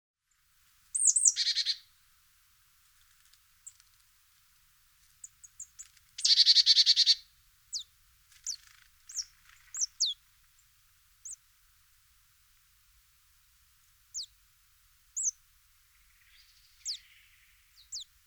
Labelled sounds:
Marsh Tit (Poecile palustris)
- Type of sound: call
- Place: Treignes, Namur, Belgium
- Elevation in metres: 280
- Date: 2022-01-24 13:00